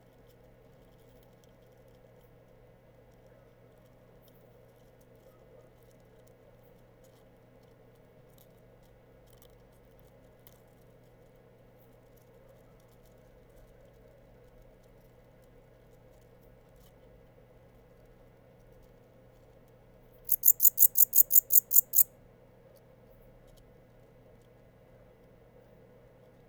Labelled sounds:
Rhodope Dark Bush-cricket (Pholidoptera rhodopensis)
- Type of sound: calling song